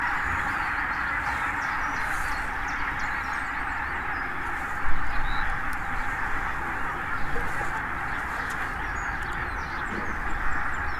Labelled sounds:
Barnacle Goose (Branta leucopsis)
- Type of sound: call
- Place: Leer (Ostfriesland) (near Jemgum), Lower Saxony, Germany
- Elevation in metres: 0
- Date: 2014-03-23 10:30